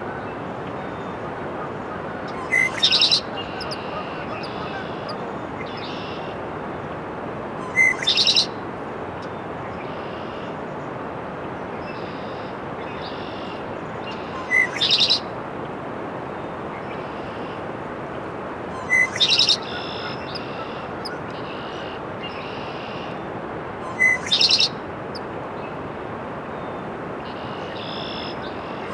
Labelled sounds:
Red-winged Blackbird (Agelaius phoeniceus)